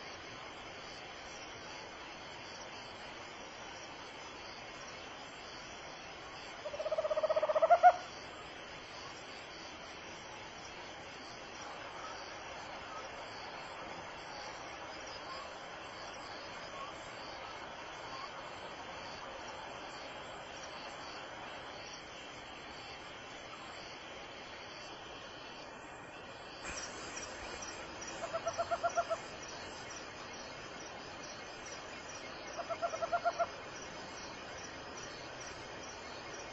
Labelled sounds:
Tropical Screech Owl (Megascops choliba)